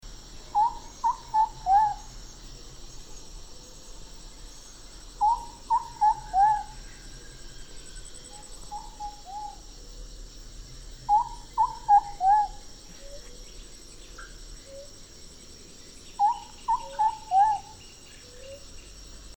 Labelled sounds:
Short-billed Pigeon (Patagioenas nigrirostris)
- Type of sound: song
- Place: La Selva, Sarapiqui, Heredia, Costa Rica
- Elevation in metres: 400
- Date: 2011-02-10 06:20